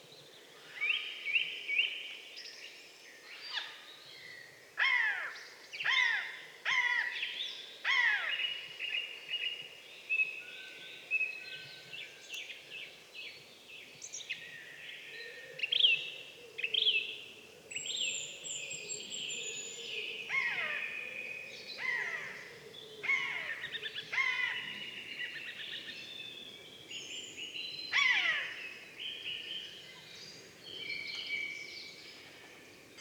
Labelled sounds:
Hazel Grouse (Tetrastes bonasia)
- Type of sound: song